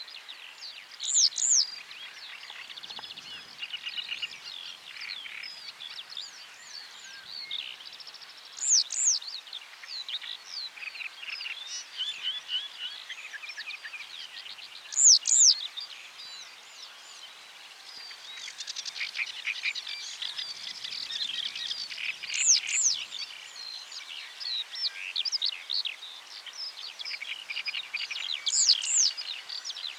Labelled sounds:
Western Yellow Wagtail (Motacilla flava)
- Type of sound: song
- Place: Polder nahe Criewen, Germany
- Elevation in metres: 0
- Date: 2023-05-26 11:30